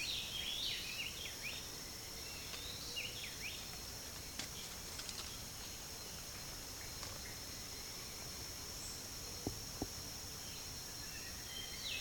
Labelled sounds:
White-breasted Wood Wren (Henicorhina leucosticta)
- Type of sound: song